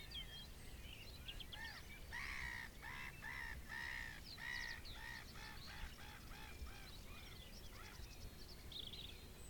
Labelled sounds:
Black-headed Gull (Chroicocephalus ridibundus)
- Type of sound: flight call
- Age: adult
- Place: Arrondissement d'Abbeville (near Ponthoile), Somme, Hauts-de-France, France
- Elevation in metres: 10
- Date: 2021-06-28 21:43